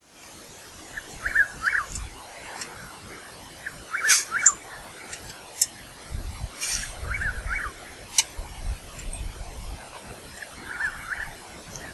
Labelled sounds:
Chuck-will's-widow (Antrostomus carolinensis)
- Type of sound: song
- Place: Cape May, Cape May County, New Jersey, United States
- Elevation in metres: 0
- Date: 2014-05-10 01:00